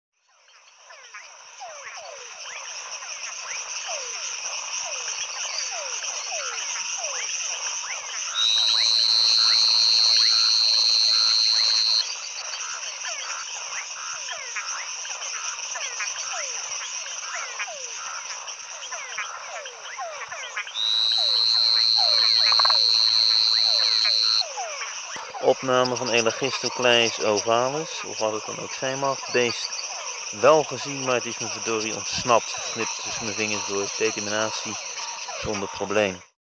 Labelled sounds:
Northern Oval Frog (Elachistocleis ovalis-complex)